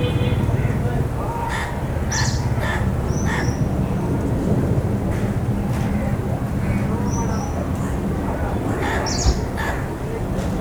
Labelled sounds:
Green Warbler (Phylloscopus nitidus)
- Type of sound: call